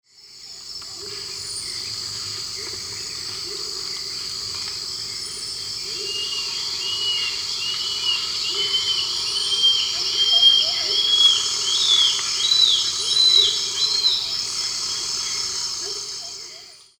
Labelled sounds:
Grey Antwren (Myrmotherula menetriesii)
- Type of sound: song
- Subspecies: pallida
- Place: Sucumbíos: 'Sacha Lodge', n bank Río Napo, Ecuador
- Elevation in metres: 230
- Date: 1995-02-15 08:30